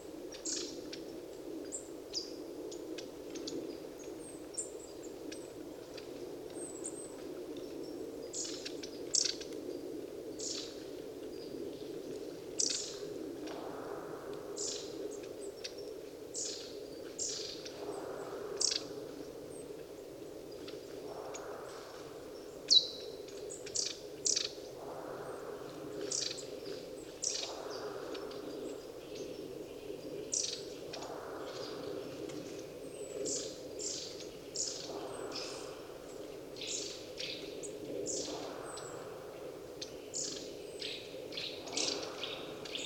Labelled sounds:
Long-tailed Tit (Aegithalos caudatus)